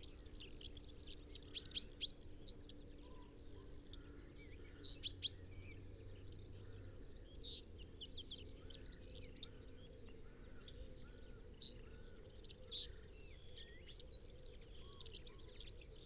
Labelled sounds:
Corn Bunting (Emberiza calandra)
- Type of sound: song